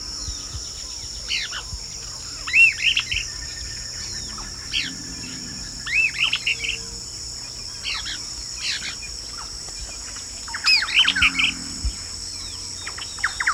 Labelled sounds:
Large Elaenia (Elaenia spectabilis)
- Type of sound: song